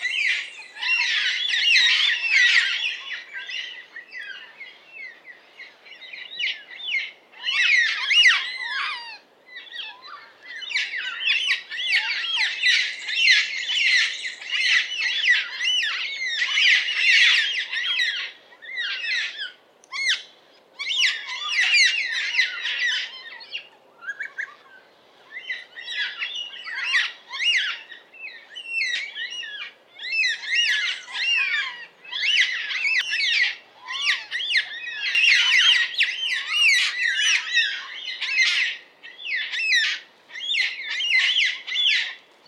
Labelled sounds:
Yellow-tailed Black Cockatoo (Zanda funerea)